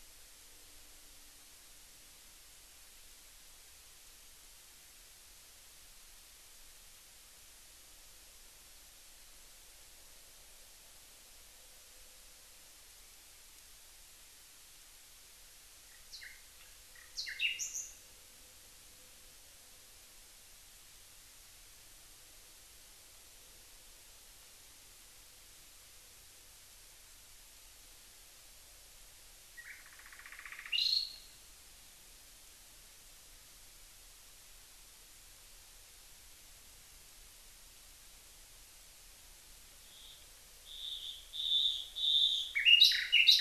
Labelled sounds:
Common Nightingale (Luscinia megarhynchos)
- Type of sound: song